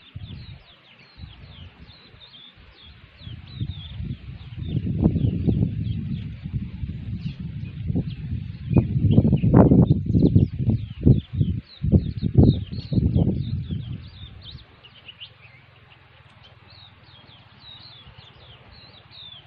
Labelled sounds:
Pale White-eye (Zosterops flavilateralis)